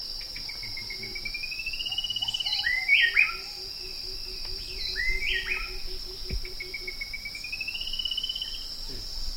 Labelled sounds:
Trilling Gnatwren (Ramphocaenus melanurus)
- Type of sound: song
- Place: Otanche, Boyacá, Otanche, La Ye, Serranía de las Quinchas, Colombia
- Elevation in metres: 1450
- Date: 2006-01-07 7:45